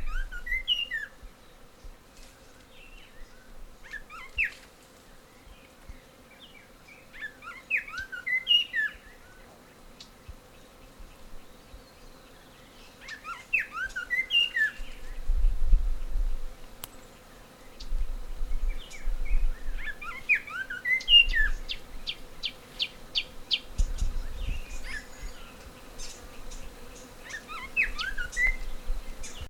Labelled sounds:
African Hill Babbler (Sylvia abyssinica)
- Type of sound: song